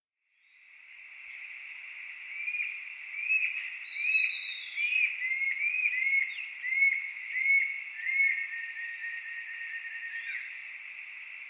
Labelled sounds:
Sclater's Antwren (Myrmotherula sclateri)
- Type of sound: song
- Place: Pantiacolla Lodge, Madre de Dios, Peru
- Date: 2009-07-28 10:00
- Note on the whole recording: ID certainty 100%. (Archiv. tape 545 side A track 151 seq. A)